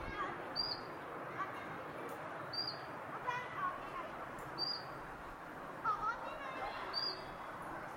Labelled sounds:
Common Chiffchaff (Phylloscopus collybita)
- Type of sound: call
- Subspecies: tristis
- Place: Minab, Hormozgan Province, Iran
- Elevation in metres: 40
- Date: 2019-02-06 17:00